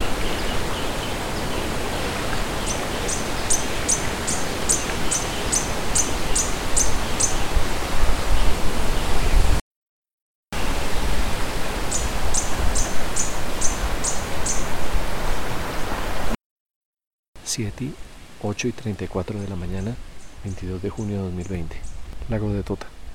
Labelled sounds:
Sparkling Violetear (Colibri coruscans)
- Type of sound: call
- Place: Hostal Xieti, Vereda Guáquira, Lago de Tota (5.553, -72.950) - Tota, Boyacá, Colombia
- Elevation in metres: 3020
- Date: 2020-06-22 08:30
- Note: Various individuals, active vocalisations from the start of recordings that day (7:50 am). They kept singing continuously for more than 30 minutes